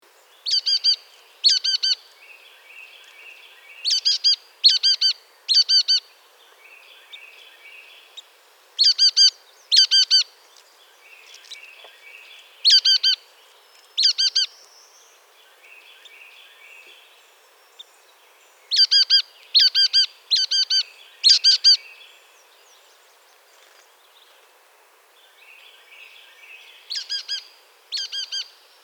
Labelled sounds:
Brown-headed Nuthatch (Sitta pusilla)
- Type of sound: song?
- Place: Buffalo Creek, Ouachita NF, Scott Co., Arkansas, United States
- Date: 2009-04-28 08:00
- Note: given by a bird on a high exposed perch